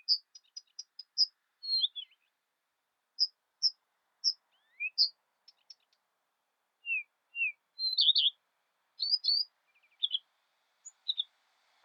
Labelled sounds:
Blyth's Reed Warbler (Acrocephalus dumetorum)
- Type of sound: song